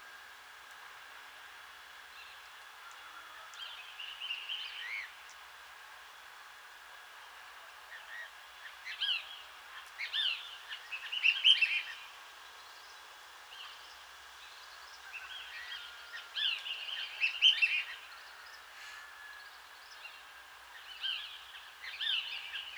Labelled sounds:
Cassin's Kingbird (Tyrannus vociferans)
- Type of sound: dawn song